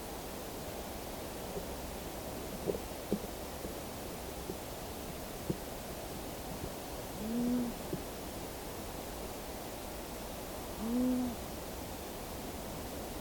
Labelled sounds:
Long-eared Owl (Asio otus)
- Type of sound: song